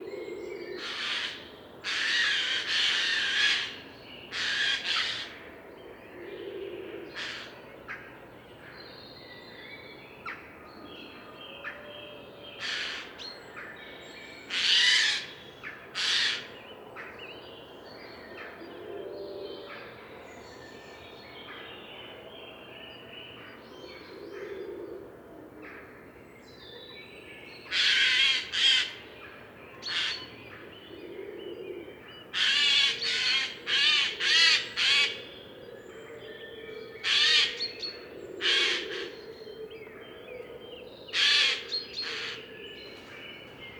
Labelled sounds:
Eurasian Jay (Garrulus glandarius)
- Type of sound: call
- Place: near Capheaton, Northumberland, England, United Kingdom
- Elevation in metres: 190
- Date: 2018-03-25 08:30